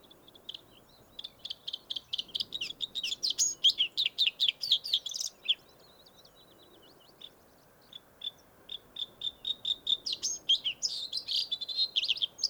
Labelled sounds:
Bluethroat (Luscinia svecica)
- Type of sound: song